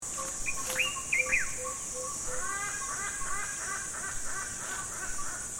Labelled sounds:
Black-and-white-casqued Hornbill (Bycanistes subcylindricus)
- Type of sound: song
- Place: Mbam et Djerem National Park, main forest transect, ecotone savanna-forest, Cameroon
- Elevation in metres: 800
- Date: 2019-03-06 09:00
- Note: Single beautiful male flying over the ecotone between forest and savanna, doing short flies between trees. Recording distance was 15 meters